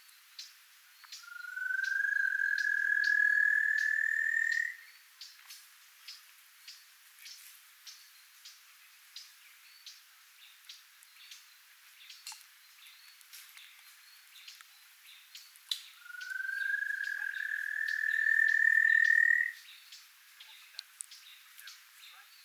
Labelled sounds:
Scaly-throated Honeyguide (Indicator variegatus)
- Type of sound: call